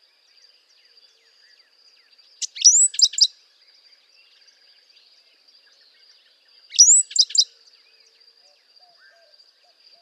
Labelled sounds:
Five-striped Sparrow (Amphispizopsis quinquestriata)
- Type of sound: song